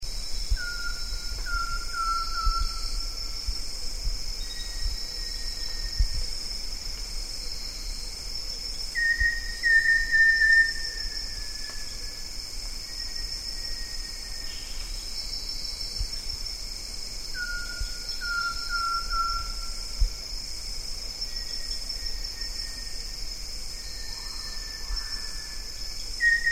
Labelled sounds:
Banded Yellow Robin (Gennaeodryas placens)
- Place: FakFak Mountains, Papua, Indonesia
- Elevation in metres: 900
- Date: 2009-06-25